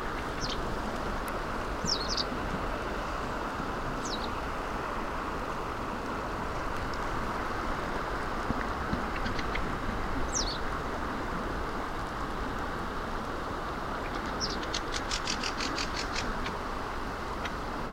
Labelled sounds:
White Wagtail (Motacilla alba)
- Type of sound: call